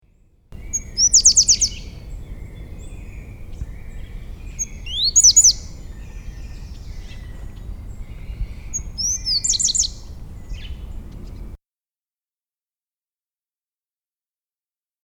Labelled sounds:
Rufous-capped Brushfinch (Atlapetes pileatus)
- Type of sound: song
- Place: Mex DF entrance Desierto de los Leones, Mexico
- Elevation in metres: 2900
- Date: 2010-06-21